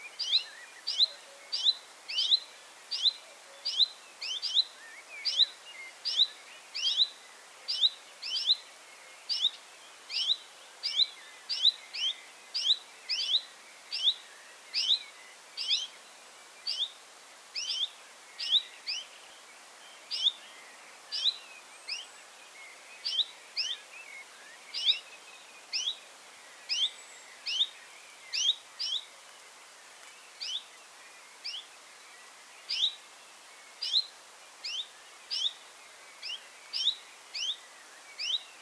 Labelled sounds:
Common Chiffchaff (Phylloscopus collybita)
- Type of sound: alarm call